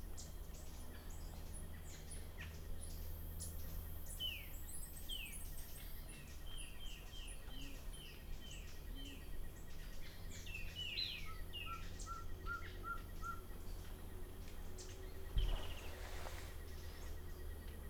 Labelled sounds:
Andean Pygmy Owl (Glaucidium jardinii)